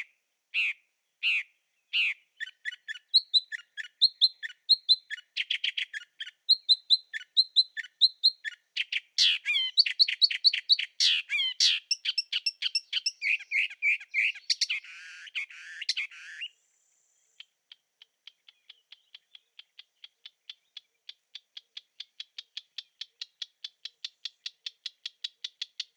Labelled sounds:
Thick-billed Warbler (Arundinax aedon)
- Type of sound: song